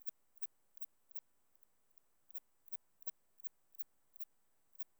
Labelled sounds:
Spiny-legged Bush-cricket (Antaxius spinibrachius)